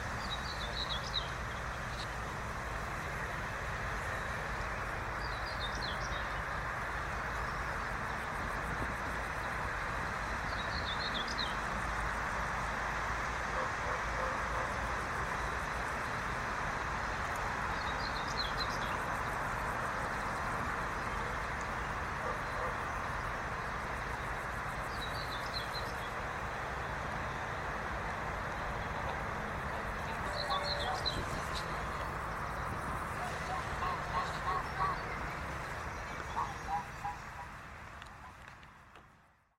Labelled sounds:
European Pied Flycatcher (Ficedula hypoleuca)
- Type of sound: song
- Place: Genneper Parken, Eindhoven, Noord-Brabant, Netherlands
- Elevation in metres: 20
- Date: 0220-07-07 10:08